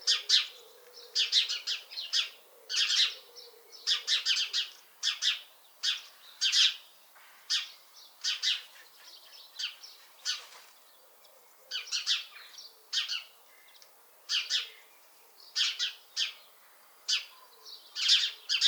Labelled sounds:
House Sparrow (Passer domesticus)
- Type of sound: song